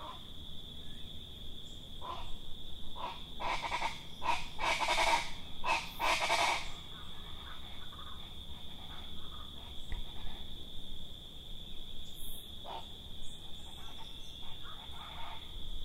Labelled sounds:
Colombian Chachalaca (Ortalis columbiana)
- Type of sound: song